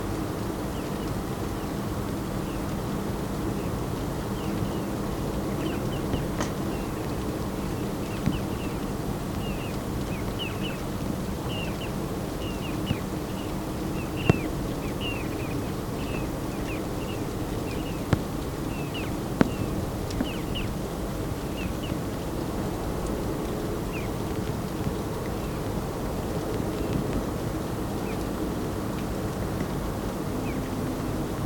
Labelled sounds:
Ruddy Turnstone (Arenaria interpres)
- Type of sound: nocturnal flight call, anthropogenic & rain
- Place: Great Britain (near Shirley), West Midlands, England, United Kingdom
- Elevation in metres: 130
- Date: 2021-07-31 04:30